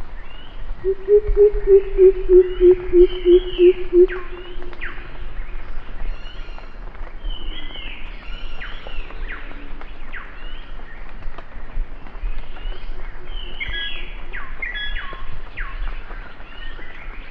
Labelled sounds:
Greater Coucal (Centropus sinensis)
- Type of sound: song